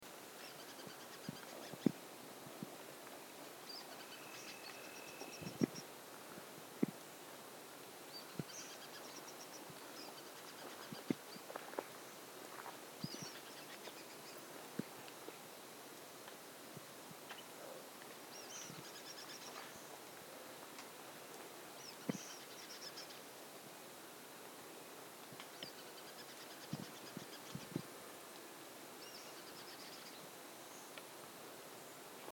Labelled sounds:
Black-winged Parrot (Hapalopsittaca melanotis)
- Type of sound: call
- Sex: male
- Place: Oxapampa, Pasco Region, Peru
- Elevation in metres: 2100
- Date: 2013-09-24 14:43
- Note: Aha! So, two birds perched on the only (dead) palm tree on the Villa Rica side of the pass. One 'sinks in' the tree, the other stays put. Either or both of the, but I think the one in the tree, continuously gives very soft calls (put on headphones). To the one outside? To nestlings or do the nestlings make this sound? Interesting to see they breed in the only palm there (as far as we saw). Photos made, brilliant bird and very happy with this Hapalopsittaca! High-pass 250Hz, volume up